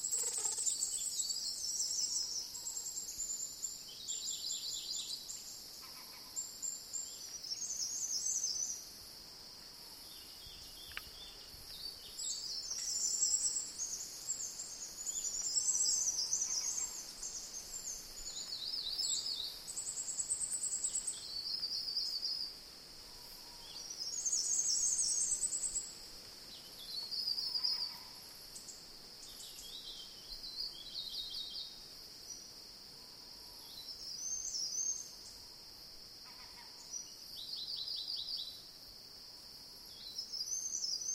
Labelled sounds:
Numfor Leaf Warbler (Phylloscopus maforensis)
- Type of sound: song